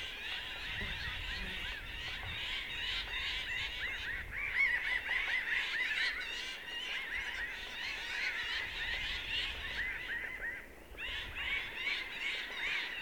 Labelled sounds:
Pinyon Jay (Gymnorhinus cyanocephalus)
- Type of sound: call